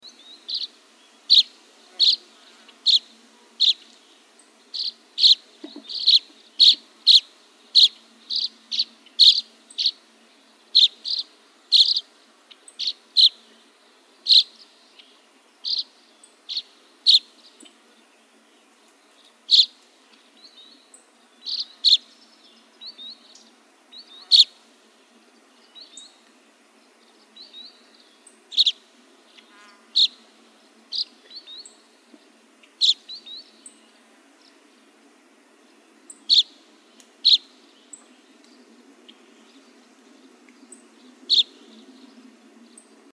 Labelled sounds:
Tree Swallow (Tachycineta bicolor)
- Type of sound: call
- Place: Lancy Brook Wetlands Brookline / Mason, Hillsborough County, New Hampshire, United States
- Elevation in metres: 110
- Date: 2019-07-28 16:30